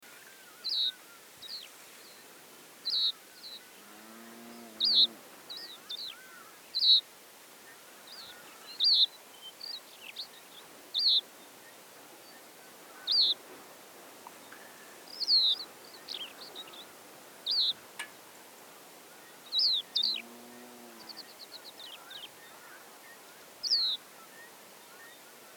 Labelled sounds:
Red-capped Lark (Calandrella cinerea)
- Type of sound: song
- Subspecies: cinerea
- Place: Wakkerstroom "Lark Loop", Pixley Ka Seme Local Municipality, Eastvaal District Council, Mpumalanga, South Africa
- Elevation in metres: 1900
- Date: 2019-11-02 11:23